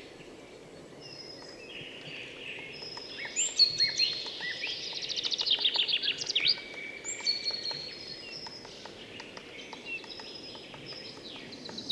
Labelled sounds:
Great Spotted Woodpecker (Dendrocopos major)